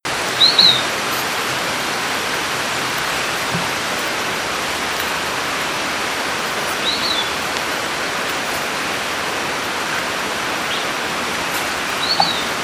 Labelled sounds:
Plumbeous Kite (Ictinia plumbea)
- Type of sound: flight call
- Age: adult
- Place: Itatiaia National Park, Rio de Janeiro, Brazil
- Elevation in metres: 1700
- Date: 2021-09-25 11:42